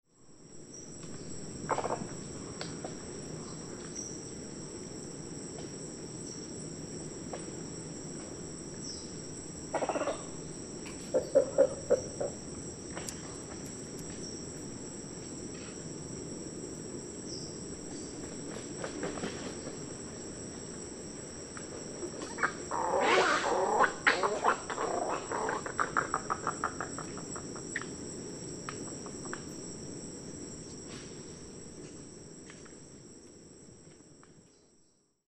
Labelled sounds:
Pacific Reef Heron (Egretta sacra)
- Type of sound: call
- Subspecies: sacra
- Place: Caqalai Island, Fiji
- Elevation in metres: 1
- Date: 2012-06-08 17:39
- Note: Natural vocalisation. Calls from the top of a coconut palm. Possibly breeding birds.Recording equipment: Telinga Pro 7 stereo dat mic, sound devices 702